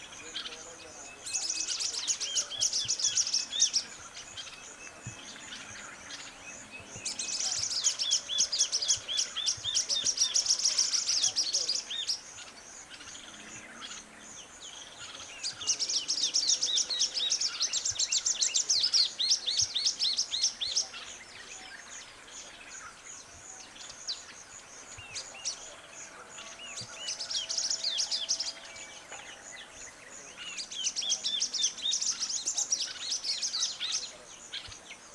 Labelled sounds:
Sierra Leone Prinia (Schistolais leontica)
- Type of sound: duet, song
- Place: Parawi, lac, Guinea
- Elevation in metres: 1100
- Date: 2022-05-22 10:00
- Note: Species rather common around Dalaba. At least 21 individuals were observed in a few days without looking for it specifically (including 12 in one morning from 6h00 to 9H00). Very active at this time of the year, the majority of the individuals were heard without playback. Evolves in varied dense habitats, mainly degraded